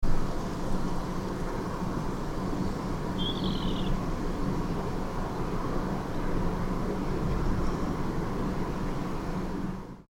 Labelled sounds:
Water Rail (Rallus aquaticus)
- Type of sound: nocturnal flight call
- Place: Helsinki, Helsinki, Uusimaa, Finland
- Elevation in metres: 40
- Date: 2021-07-23 02:04